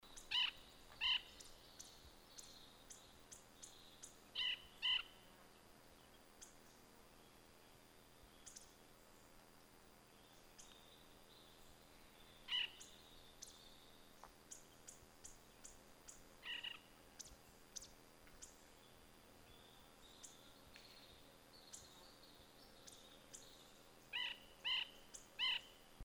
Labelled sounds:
White-breasted Nuthatch (Sitta carolinensis)
- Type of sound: call
- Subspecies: alexandrae
- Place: La Corona Arriba, Sierra San Pedro Martir, Baja California, Mexico
- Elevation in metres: 2400
- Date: 2010-09-25
- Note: individual No 2, 2nd cut